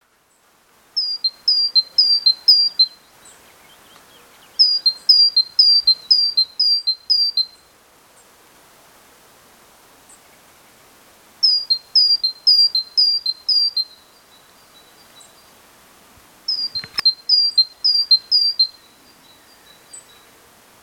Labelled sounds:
Great Tit (Parus major)
- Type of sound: song
- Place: Kozlarjeva gošča, Črna vas, Ljubljansko barje, Ljubljana, Slovenia
- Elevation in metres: 280
- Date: 2022-04-21 15:00